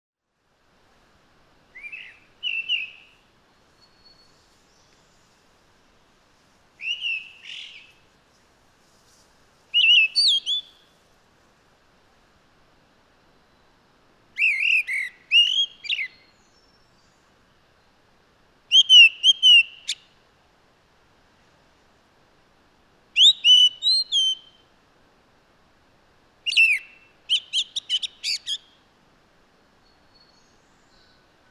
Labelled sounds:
Grey-winged Blackbird (Turdus boulboul)
- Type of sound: song
- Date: 2019-07-06 6:02